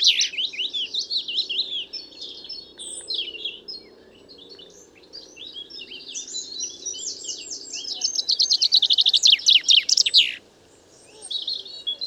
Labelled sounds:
Common Chaffinch (Fringilla coelebs)
- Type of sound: song